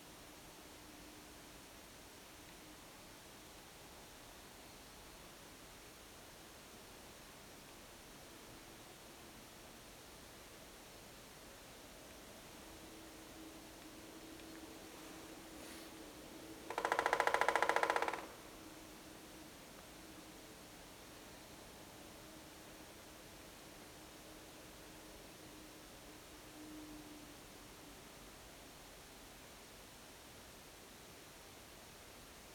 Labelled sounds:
Eurasian Three-toed Woodpecker (Picoides tridactylus)
- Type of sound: drumming